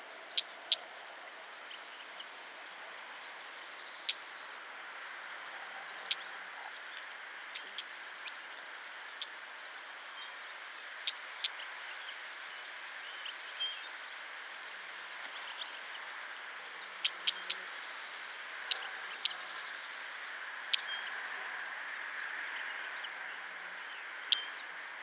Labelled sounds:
Whinchat (Saxicola rubetra)
- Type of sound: alarm call, call
- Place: Rogliano, Haute-Corse, Corse, France
- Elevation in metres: 0
- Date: 2019-04-16 07:00